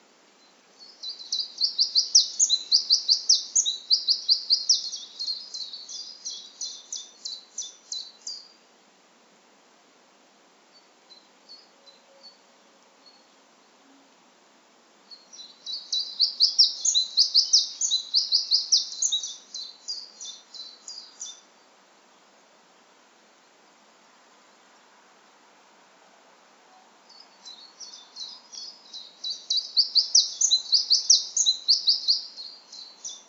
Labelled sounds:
Common Chiffchaff (Phylloscopus collybita)
- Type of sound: song
- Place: Uecker-Randow (near Jatznick), Mecklenburg-Vorpommern, Germany
- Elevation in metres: 20
- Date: 2016-04-14 11:00